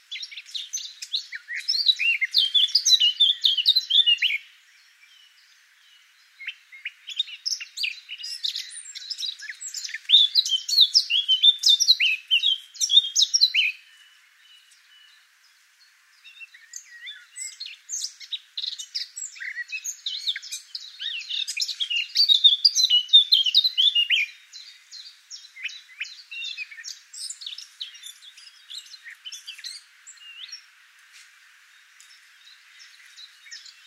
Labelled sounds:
Eurasian Blackcap (Sylvia atricapilla)
- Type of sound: song